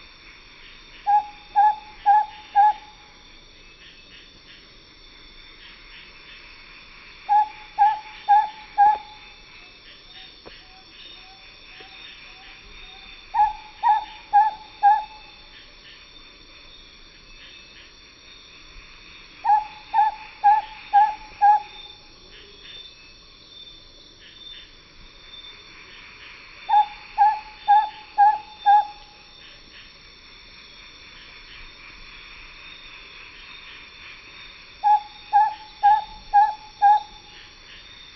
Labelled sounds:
Rainforest Scops Owl (Otus rutilus)
- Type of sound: song